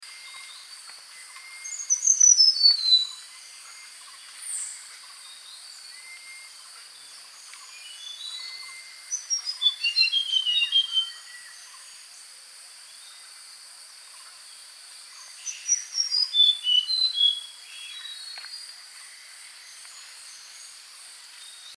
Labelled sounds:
Fulvous-chested Jungle Flycatcher (Cyornis olivaceus)
- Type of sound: song
- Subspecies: olivaceus
- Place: Tapan Road, West Sumatra, Sumatra, Indonesia
- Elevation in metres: 1200
- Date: 2016-07-08 07:29
- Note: Same bird as XC409385